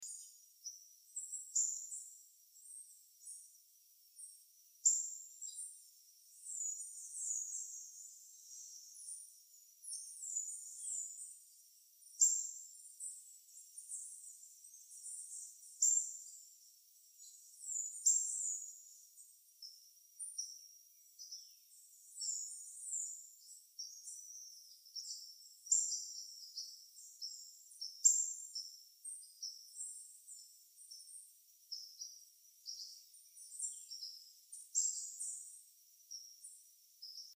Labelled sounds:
Yellow-olive Flatbill (Tolmomyias sulphurescens)
- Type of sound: call
- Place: Bosque del espejo, Universidad de Ibagué, Ibagué, Tolima, Colombia
- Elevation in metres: 1100
- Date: 2016-01-14 07:40